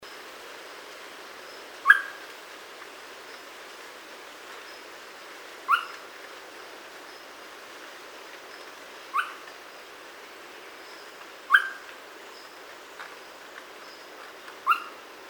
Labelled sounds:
Short-tailed Antthrush (Chamaeza campanisona)
- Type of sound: call
- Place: Parque do Zizo, Sao Paulo state, Brazil
- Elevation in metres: 700
- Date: 2006-11-07 17:06
- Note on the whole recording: montane forest - startled by my approach - probably C. campanisona, not C. meruloides - I played back the songs of both species and five minutes later C. campanisona started to sing